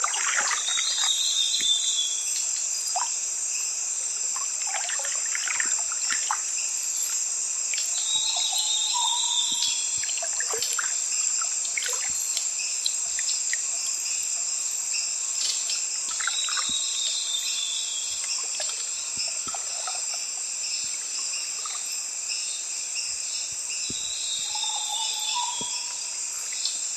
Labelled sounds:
Ferruginous-backed Antbird (Myrmoderus ferrugineus)
- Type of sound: song
- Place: Regina, Rivière de la Manaré, French Guiana
- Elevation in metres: 50
- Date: 2019-04-21 10:30